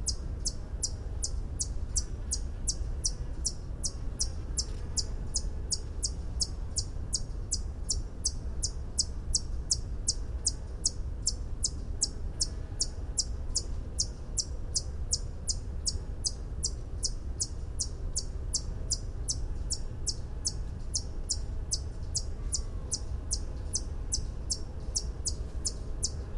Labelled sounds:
White-eared Hummingbird (Basilinna leucotis)
- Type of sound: song